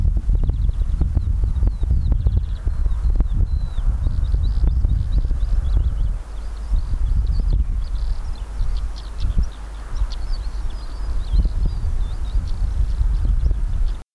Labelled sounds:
Eurasian Skylark (Alauda arvensis)
- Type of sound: song
- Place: Parentis-en-Born, Landes forest, Aquitaine, France
- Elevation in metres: 40
- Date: 2016-03-01 11:00
- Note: Sorry for the very bad quality of the recording, but wind and logging can be heard in the background. It could be a Crested Lark (Galerida cristata), but I need confirmation please. This bird is very rare here and it would be great to have at least one in this area! Cleaned areas before planting new pines between patches of young pines. There are numerous Sylvia undata too, but I do not recognize their song here. Thank you for your help. Kind regard, Nicole